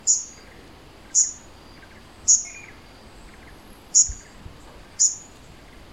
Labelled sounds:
Yellow-vented Flowerpecker (Dicaeum chrysorrheum)
- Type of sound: call
- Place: San Kala Kiri national park, Thailand
- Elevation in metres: 100
- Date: 2020-12-09 15:30